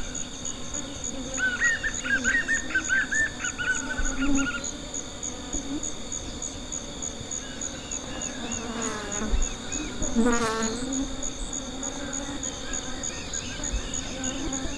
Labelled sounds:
White-eared Puffbird (Nystalus chacuru)
- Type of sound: song